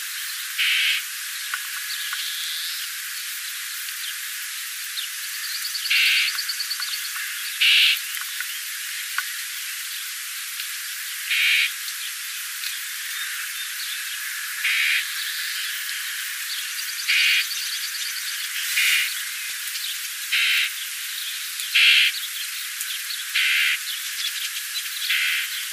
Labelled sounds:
Common Whitethroat (Curruca communis)
- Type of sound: call
- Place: Maumusson-Laguian, Gers, Midi-Pyrénées, France
- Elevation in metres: 120
- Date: 2013-06-27 10:00
- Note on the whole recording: There were 2 birds evolving near the top of a big poplar. I think ofcalls of Sylvia communis. Thank you for expressing opinions